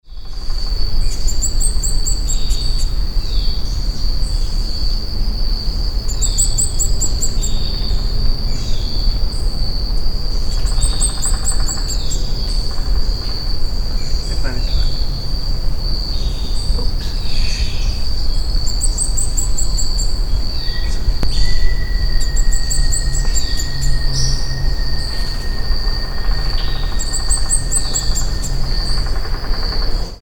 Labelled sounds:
Scaled Piculet (Picumnus squamulatus)
- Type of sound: call, drumming
- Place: Rancho Grande, Parque Nacional Henri Pittier, Aragua, Venezuela
- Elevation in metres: 1400
- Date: 2008-01-13 15:00